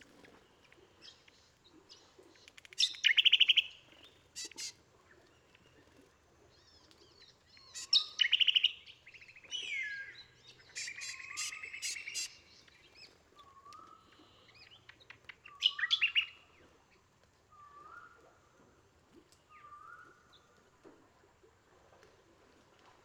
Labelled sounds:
Brown Honeyeater (Lichmera indistincta)
- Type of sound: song